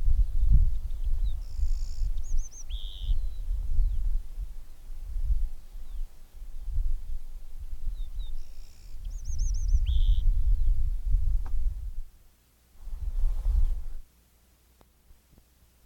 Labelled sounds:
Grass Wren (Cistothorus platensis)